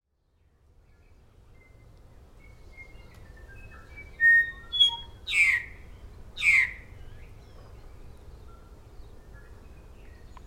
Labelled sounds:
New Zealand Bellbird (Anthornis melanura)
- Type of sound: call
- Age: adult
- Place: Maraekakaho, Hastings District, Hawke's Bay, New Zealand
- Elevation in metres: 240
- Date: 2017-10-28 07:00
- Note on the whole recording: Recorded on Whakapirau Road, Maraekakaho, Hawkes Bay. Bellbird with call which seems to be an attempt to mimic and incorporate part of the local magpie call into the bellbird call